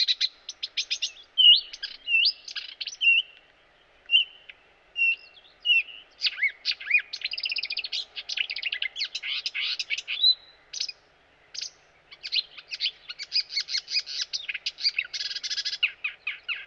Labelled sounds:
Marsh Warbler (Acrocephalus palustris)
- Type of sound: song